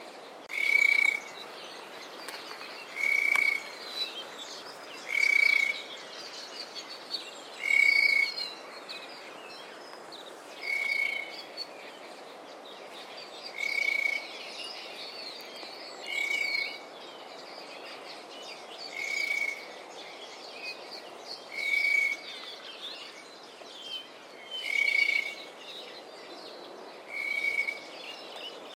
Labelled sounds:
Brubru (Nilaus afer)
- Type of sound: call
- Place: Burgersdorp, Drakensberg District, Eastern Cape, South Africa
- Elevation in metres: 1300
- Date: 2018-12-09 10:30
- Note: Bird calling from tall trees beside a dried up dam in mid summer